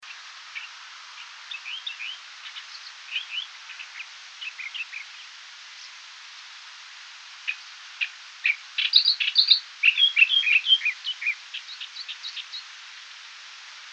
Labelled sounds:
Australian Reed Warbler (Acrocephalus australis)
- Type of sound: song
- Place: Pitt Town Lagoon, New South Wales, Australia
- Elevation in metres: 0
- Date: 1992-11-26 11:15